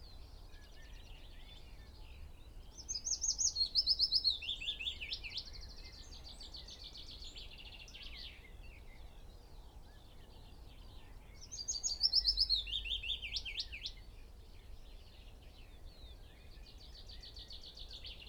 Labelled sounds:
Willow Warbler (Phylloscopus trochilus)
- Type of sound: song